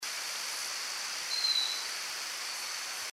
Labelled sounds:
Rufous Casiornis (Casiornis rufus)
- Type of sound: call
- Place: Achira, Samaipata, Santa Cruz, Bolivia
- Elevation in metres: 1570
- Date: 2021-02-19 12:11
- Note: DCB 821-14c